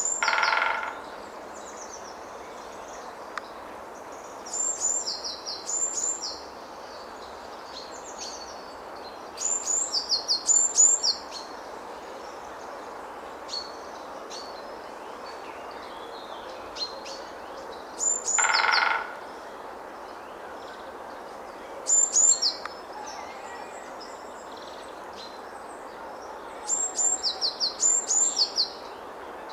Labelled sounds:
Eurasian Blue Tit (Cyanistes caeruleus)
- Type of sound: song